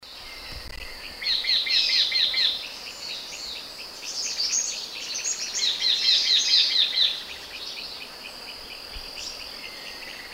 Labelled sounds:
Black-collared Apalis (Oreolais pulcher)
- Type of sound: song
- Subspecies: pulcher
- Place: Mount Oku, Bamenda Highlands, Cameroon
- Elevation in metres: 2300
- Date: 2012-04-05